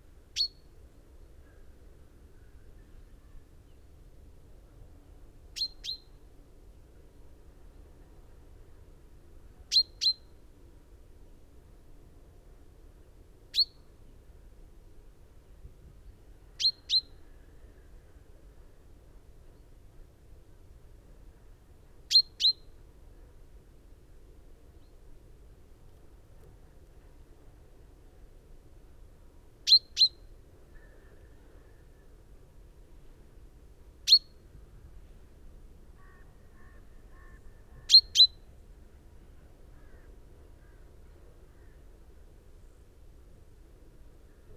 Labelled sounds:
Common Chaffinch (Fringilla coelebs)
- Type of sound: call